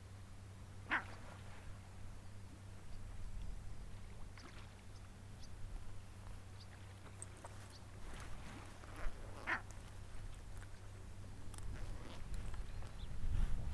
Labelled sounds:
Red-breasted Merganser (Mergus serrator)
- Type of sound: alarm call